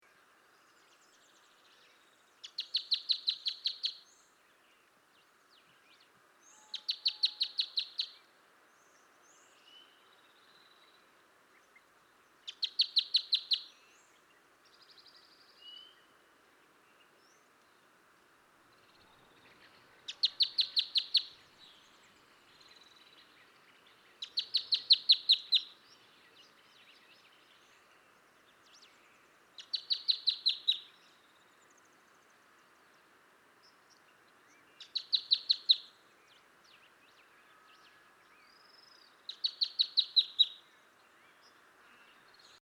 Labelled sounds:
Chaco Earthcreeper (Tarphonomus certhioides)
- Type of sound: song
- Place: North of Cafayate, Salta, Argentina
- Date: 2013-10-14 10:00